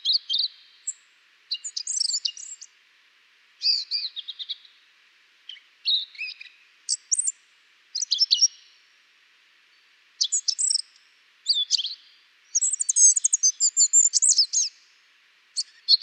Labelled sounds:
Asian Brown Flycatcher (Muscicapa dauurica)
- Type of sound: song